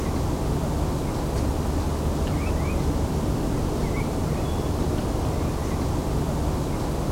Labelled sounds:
Red Knot (Calidris canutus)
- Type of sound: flight call
- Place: tuin Guus, Laplacestraat Amsterdam, Netherlands
- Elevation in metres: -5
- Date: 2019-05-06 03:00
- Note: Recorded in an urban garden in Amsterdam-Watergraafsmeer (east part of the city), surrounded by houses of 10 meters high. The garden itself is at 5 meter below sea level